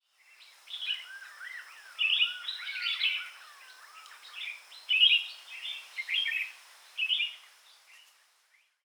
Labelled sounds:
Andaman Green Pigeon (Treron chloropterus)
- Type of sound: song
- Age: adult
- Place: Manipur Parvat National Park (aka Mt Harriet) - along road to summit, India
- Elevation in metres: 360
- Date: 2022-12-13 11:30